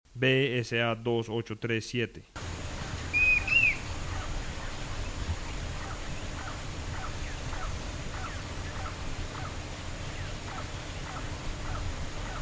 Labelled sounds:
Yellow-crowned Tyrannulet (Tyrannulus elatus)
- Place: PNN Chiribiquete, cuñaré, Colombia
- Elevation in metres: 350
- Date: 2000-01-11